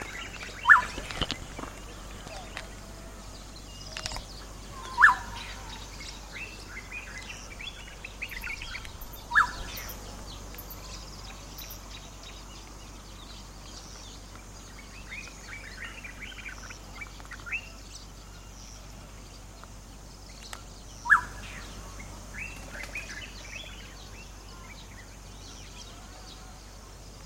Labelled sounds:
Black-headed Gonolek (Laniarius erythrogaster)
- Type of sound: call, song
- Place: Lake Victoria Serena Resort, Kyadondo, Mpigi, Central Region, Uganda
- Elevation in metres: 1200
- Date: 2012-12-18 08:00